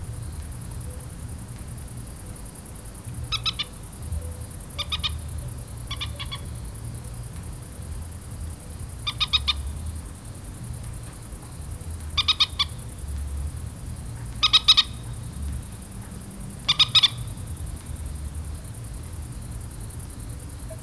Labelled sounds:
Common Moorhen (Gallinula chloropus)
- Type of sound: nocturnal flight call
- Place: Lasseubetat, Pyrénées-Atlantiques, Nouvelle-Aquitaine, France
- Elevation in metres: 300
- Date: 2023-07-09 01:13